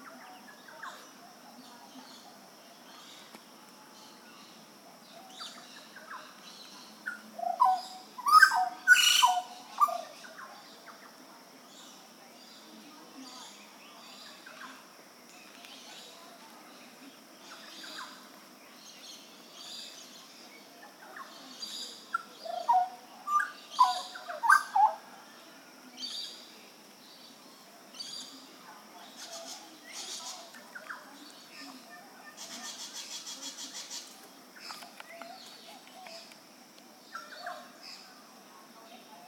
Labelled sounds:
Silver-backed Butcherbird (Cracticus argenteus)